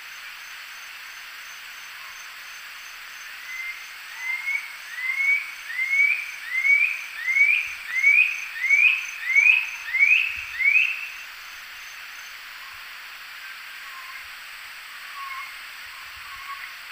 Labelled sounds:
Grey Antwren (Myrmotherula menetriesii)
- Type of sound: song